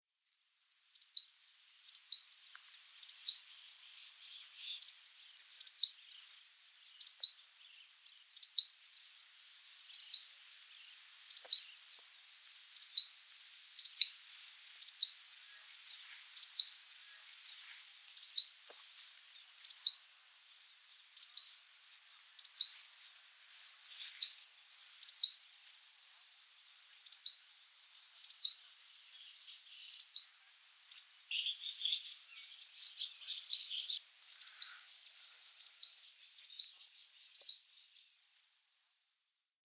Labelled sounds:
Yellow-bellied Hyliota (Hyliota flavigaster)
- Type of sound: call
- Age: adult
- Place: Modou's Bunting Place, Gambia
- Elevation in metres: 20
- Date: 2021-11-26 10:32